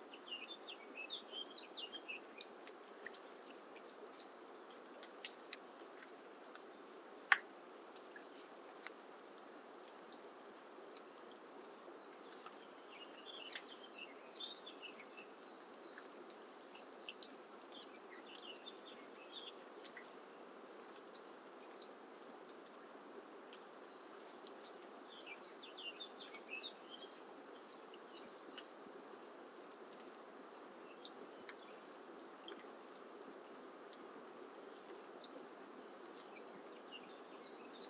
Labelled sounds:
Eurasian Blackcap (Sylvia atricapilla)
- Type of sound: song